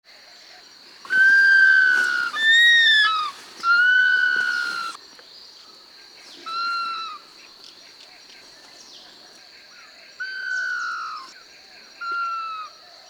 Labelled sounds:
White-shouldered Ibis (Pseudibis davisoni)
- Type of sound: call
- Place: Tmat Boey, Preah Vihear Province, Cambodia
- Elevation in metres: 70
- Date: 2012-12-29 06:00
- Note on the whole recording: Calls from about 10 birds just before they leave roost